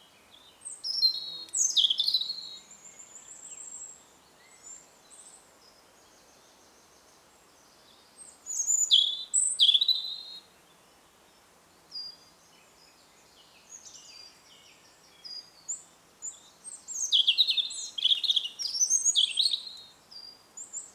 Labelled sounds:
European Robin (Erithacus rubecula)
- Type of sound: song